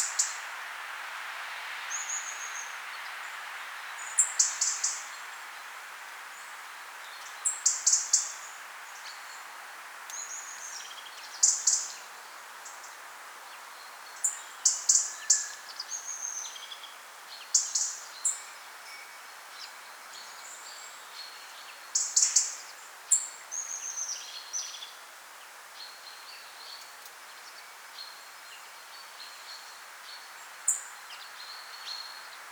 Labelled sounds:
Song Thrush (Turdus philomelos)
- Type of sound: flight call